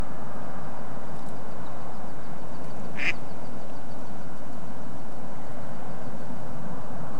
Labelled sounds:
Mallard (Anas platyrhynchos)
- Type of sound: nocturnal flight call
- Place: Derrynafinnia, County Cork, Ireland
- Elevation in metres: 0
- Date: 2021-07-04 00:00